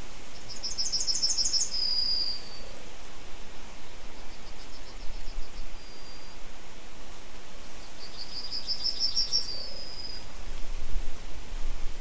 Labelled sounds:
Yellowhammer (Emberiza citrinella)
- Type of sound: song